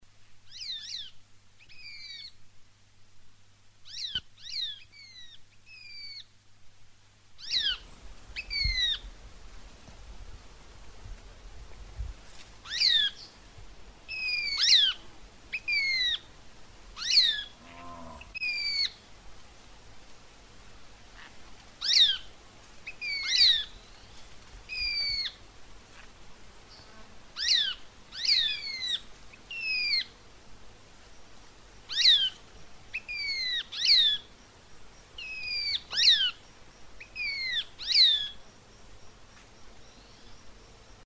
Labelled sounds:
Maranon Spinetail (Synallaxis maranonica)
- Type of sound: call, song
- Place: Peru nr Jaen, Peru